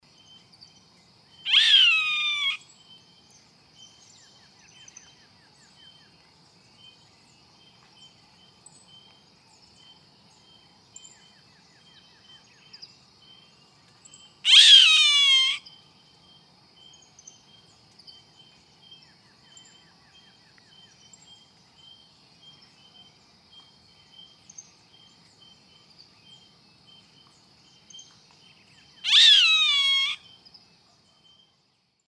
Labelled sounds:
Roadside Hawk (Rupornis magnirostris)
- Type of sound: call
- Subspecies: magniplumis
- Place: Reserva Volta Velha, Itapoá, SC, Brazil
- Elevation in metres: 10
- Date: 2002-08-29 06:31
- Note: Edge of coastal forest on white sand